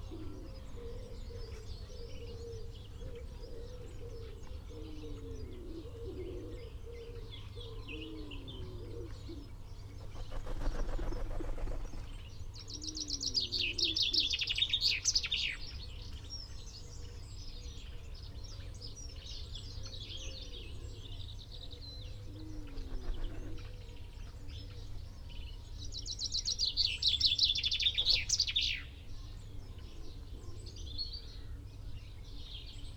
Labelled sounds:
Common Chaffinch (Fringilla coelebs)
- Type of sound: song